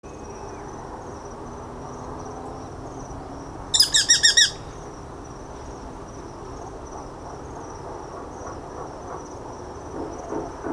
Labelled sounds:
Eurasian Hobby (Falco subbuteo)
- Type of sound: flight call
- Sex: male
- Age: adult
- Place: Yashkul', Yashkulsky District, Republic of Kalmykia, Russian Federation
- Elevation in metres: -10
- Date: 2023-09-11 18:00